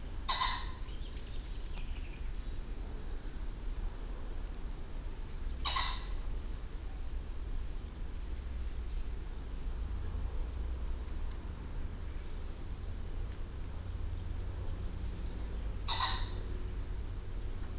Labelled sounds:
European Robin (Erithacus rubecula)
- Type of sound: song